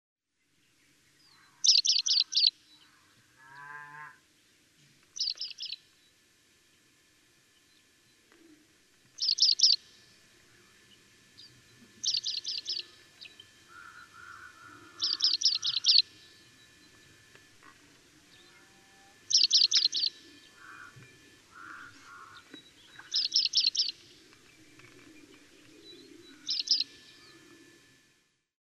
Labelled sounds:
African Pipit (Anthus cinnamomeus)
- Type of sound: song
- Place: Dullstroom area, Mpumalanga, South Africa
- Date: 2013-02-15 06:00